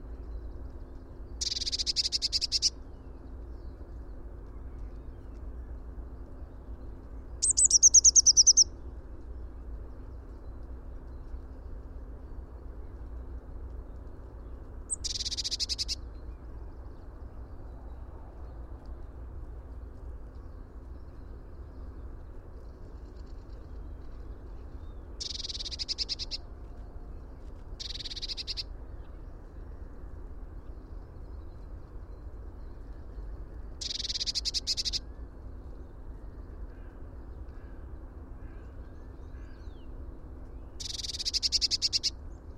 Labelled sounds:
Eurasian Blue Tit (Cyanistes caeruleus)
- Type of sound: song